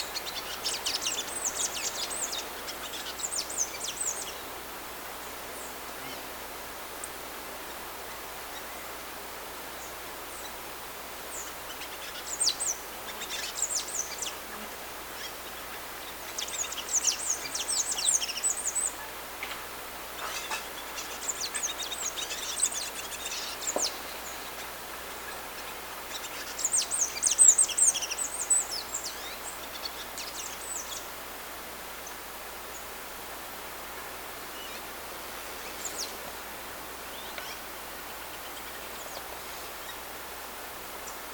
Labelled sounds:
Palm Tanager (Thraupis palmarum)
- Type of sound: song